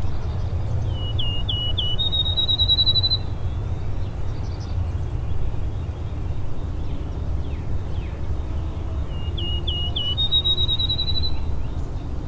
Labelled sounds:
Field Sparrow (Spizella pusilla)
- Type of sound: song